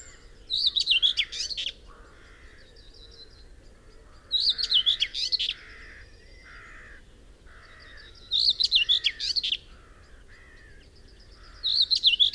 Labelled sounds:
Common Whitethroat (Curruca communis)
- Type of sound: song